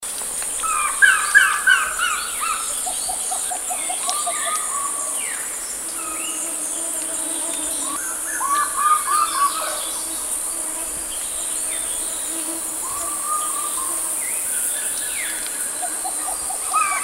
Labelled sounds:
Coquerel's Coua (Coua coquereli)
- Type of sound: song
- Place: Ankarafantsika National Park, Mahajanga Province, Madagascar
- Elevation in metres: 180
- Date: 2013-12-04 10:00